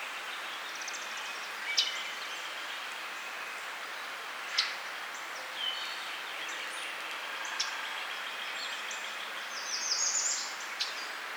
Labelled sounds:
Scarlet Tanager (Piranga olivacea)
- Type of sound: call